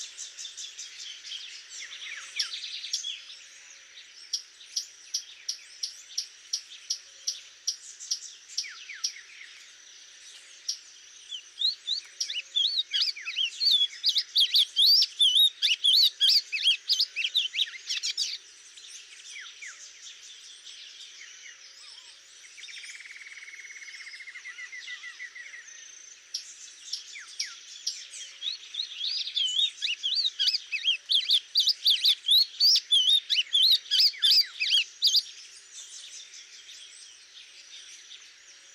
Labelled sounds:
Wing-barred Seedeater (Sporophila americana)
- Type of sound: song